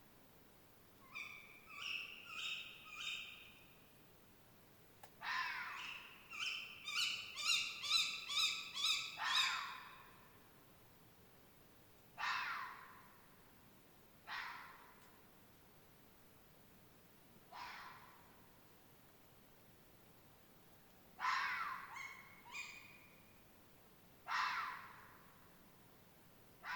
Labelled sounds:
Tawny Owl (Strix aluco)
- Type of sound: alarm call
- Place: Upplands-Bro Municipality, Stockholms län, Sweden
- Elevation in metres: 10
- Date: 2019-12-15 03:30
- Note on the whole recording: Possible tawny owl warns for the barking red fox